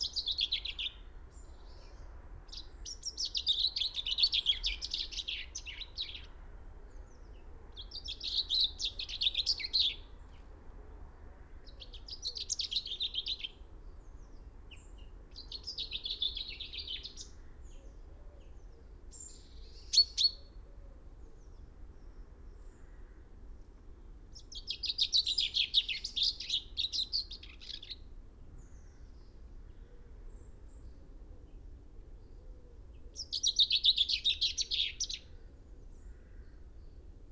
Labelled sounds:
Common Chaffinch (Fringilla coelebs)
- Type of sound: call, song
- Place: Ryedale (near West Lutton), North Yorkshire, England, United Kingdom
- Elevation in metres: 100
- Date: 2015-01-27 08:19